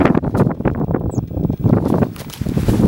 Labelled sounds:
Buff-bellied Pipit (Anthus rubescens)
- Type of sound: call
- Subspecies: japonicus
- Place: Golestan Province, Iran
- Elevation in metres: -30
- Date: 2017-11-23 08:00
- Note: Flushed from a saltmarsh. Recording made with videofunction of camera, fragment cut out using VLC and converted to MP3 online. No other modifications made. Only one call recorded